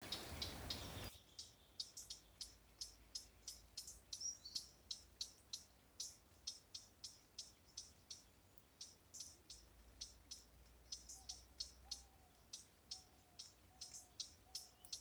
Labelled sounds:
Thick-billed Warbler (Arundinax aedon)
- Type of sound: call
- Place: Varadhamanathi dam, Palani, Tamil Nadu, India
- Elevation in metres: 360
- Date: 2021-01-03 10:29